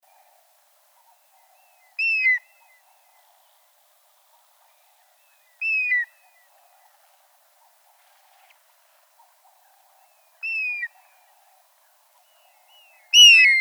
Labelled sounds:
African Grey Hornbill (Lophoceros nasutus)
- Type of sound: alarm call
- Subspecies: dorsalis
- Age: adult
- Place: Dordabis, Khomas Region, Namibia
- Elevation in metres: 1500
- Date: 1965-02-12 09:30